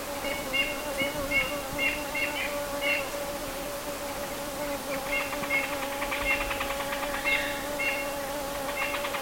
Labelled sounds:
Tanzanian Illadopsis (Illadopsis distans)
- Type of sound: call
- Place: Suni camp, Chita Forest, southern Udzungwa Scarp, Tanzania
- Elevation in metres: 1502
- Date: 2019-07-20 15:31